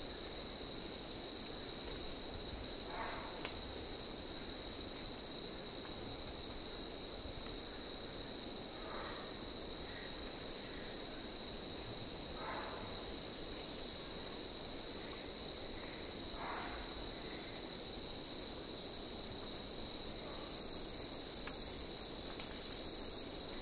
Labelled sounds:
Straight-billed Hermit (Phaethornis bourcieri)